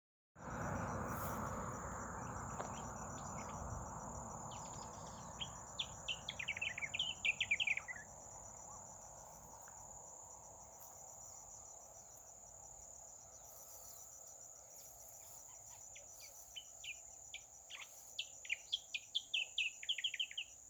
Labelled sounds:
Moustached Grass Warbler (Melocichla mentalis)
- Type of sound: song
- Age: adult
- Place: Missenyi, old kagera sugar, Kagera Region, Tanzania
- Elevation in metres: 1150
- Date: 2020-01-06 14:48
- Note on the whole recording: a single bird seen on top of a small bush near the road